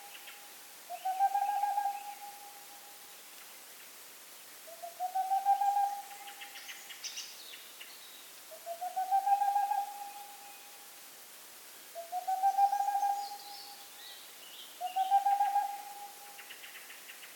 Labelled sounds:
Boreal Owl (Aegolius funereus)
- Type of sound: song